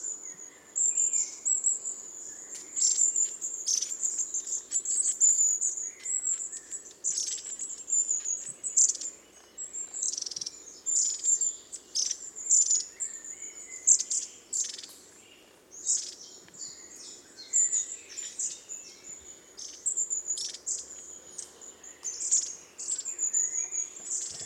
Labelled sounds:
Long-tailed Tit (Aegithalos caudatus)
- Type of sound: call
- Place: Saint-Hilarion, Yvelines, Île-de-France, France
- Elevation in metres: 170
- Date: 2020-06-16 19:30